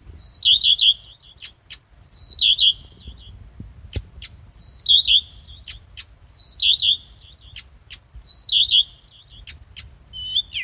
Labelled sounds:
Blyth's Reed Warbler (Acrocephalus dumetorum)